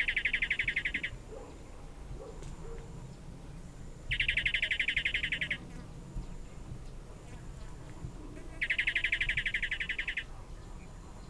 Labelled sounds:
Mangrove Vireo (Vireo pallens)
- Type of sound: call